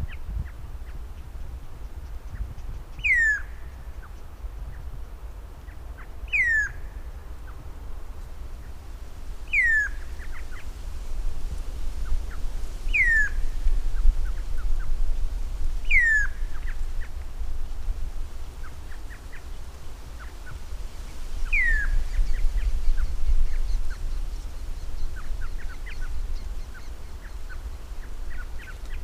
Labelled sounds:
Chestnut-crowned Antpitta (Grallaria ruficapilla)
- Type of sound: call